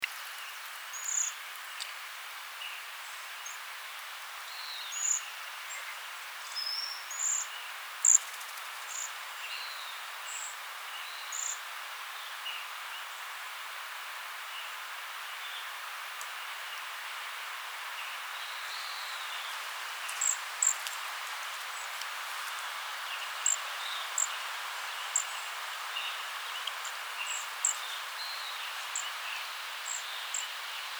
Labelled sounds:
Cedar Waxwing (Bombycilla cedrorum)
- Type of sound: call
- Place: Wenas Campground, WA, United States
- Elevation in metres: 750
- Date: 2015-06-19 09:24